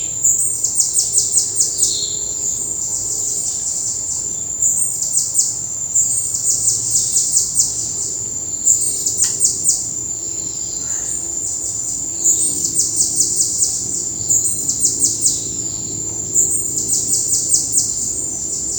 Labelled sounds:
Blue-throated Sapphire (Chlorestes eliciae)
- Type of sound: song
- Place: Parque Nacional Carara, Puntarenas, Costa Rica
- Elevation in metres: 30
- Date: 2019-12-31 15:00